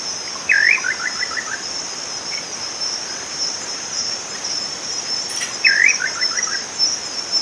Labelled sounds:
Little Nightjar (Setopagis parvula)
- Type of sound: song
- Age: adult
- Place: Olho d'Água das Flores, State of Alagoas, Brazil
- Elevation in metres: 320
- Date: 2022-01-09 20:00